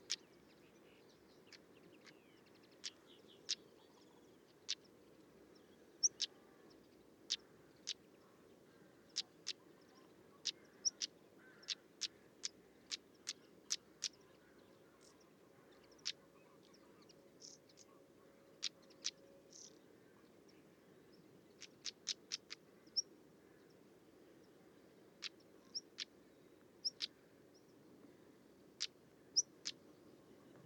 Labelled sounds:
European Stonechat (Saxicola rubicola)
- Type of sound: call